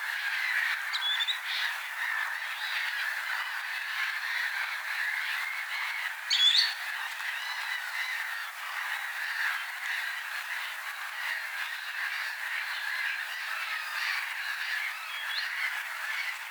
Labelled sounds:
Green Sandpiper (Tringa ochropus)
- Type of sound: flight call
- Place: Rheindelta: Neuer Rhein Mündung, Lagune, Hard, Vorarlberg, Austria
- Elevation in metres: 400
- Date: 2021-03-24 08:30